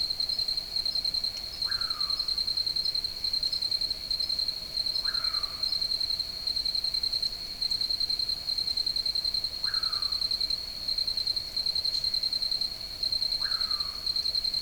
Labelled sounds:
Ocellated Poorwill (Nyctiphrynus ocellatus)
- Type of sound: song